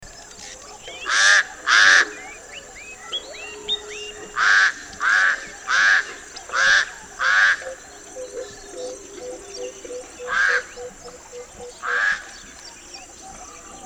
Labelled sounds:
Pied Crow (Corvus albus)
- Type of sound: call
- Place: Baro River just west of Gambela, Ethiopia
- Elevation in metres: 440
- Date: 2014-12-15 17:45